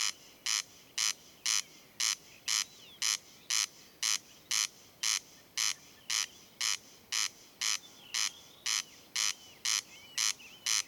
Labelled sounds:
Corn Crake (Crex crex)
- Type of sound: song